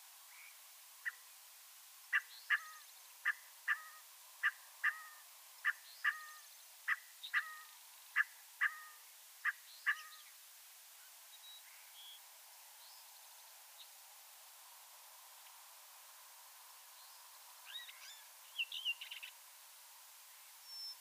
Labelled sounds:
Scaled Quail (Callipepla squamata)